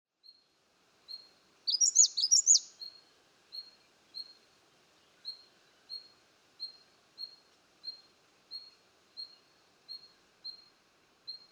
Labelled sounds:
Grey-hooded Warbler (Phylloscopus xanthoschistos)
- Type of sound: call
- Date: 2019-04-20 5:56